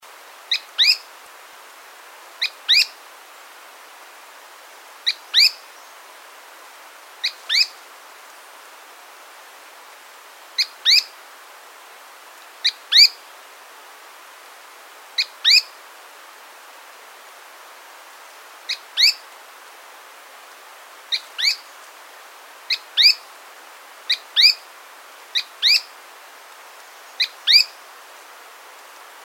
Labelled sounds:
Azara's Spinetail (Synallaxis azarae)
- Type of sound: song
- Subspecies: media
- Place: Tandayapa Valley, Pichincha, Ecuador
- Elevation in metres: 1860
- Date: 2000-07-12 09:00